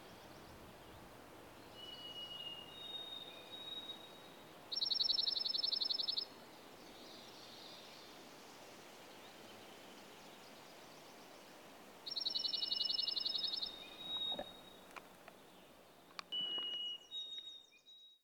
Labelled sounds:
Dark-eyed Junco (Junco hyemalis)
- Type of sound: song